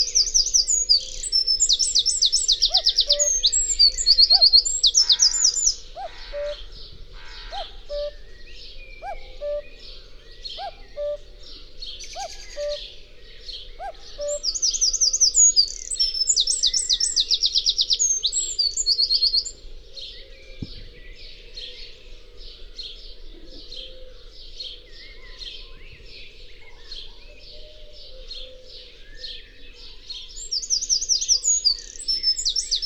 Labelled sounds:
Common Cuckoo (Cuculus canorus)
- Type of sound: song
- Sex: male
- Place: Ryedale District (near Helperthorpe), North Yorkshire, England, United Kingdom
- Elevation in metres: 80
- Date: 2010-05-29 04:55